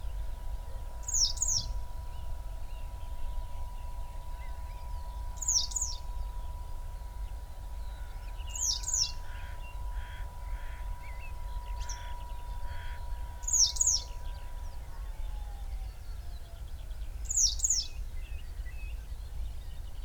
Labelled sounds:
Western Yellow Wagtail (Motacilla flava)
- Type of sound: call, song
- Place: Ryedale District (near West Heslerton), North Yorkshire, England, United Kingdom
- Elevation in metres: 160
- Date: 2018-05-08 06:45